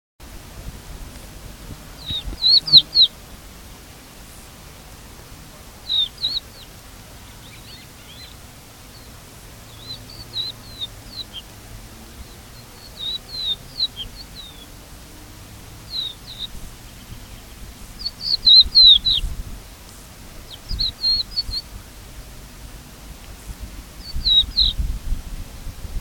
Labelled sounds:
Crested Lark (Galerida cristata)
- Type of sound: call
- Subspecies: meridionalis
- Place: Gergyovden, Strelcha, Pazardzhik Province, Bulgaria
- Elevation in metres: 600
- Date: 2015-06-23 14:42